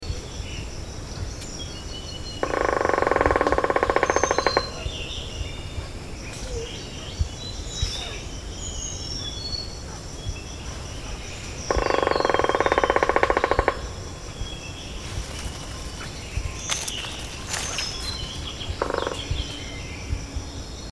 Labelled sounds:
Pale-headed Woodpecker (Gecinulus grantia)
- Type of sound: drumming
- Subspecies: grantia
- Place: Mishmi, nr Chidu (km10-12), Arunachal Pradesh, India
- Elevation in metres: 650
- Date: 2013-04-12 15:03
- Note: drumming in bamboo